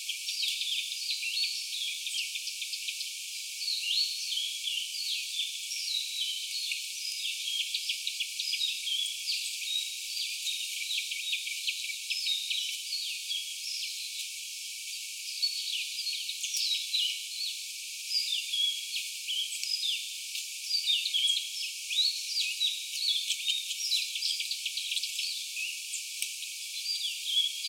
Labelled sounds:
Common Newtonia (Newtonia brunneicauda)
- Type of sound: call